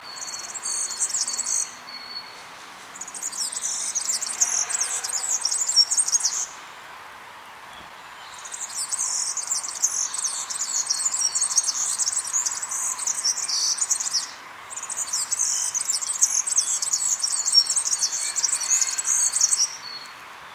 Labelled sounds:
European Serin (Serinus serinus)
- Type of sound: song
- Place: Frankfurt am Main, Darmstadt, Hessen, Germany
- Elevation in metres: 150
- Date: 2015-05-11 12:30
- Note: high pass filter 12dB 1800Hz, noize reduction, nomalized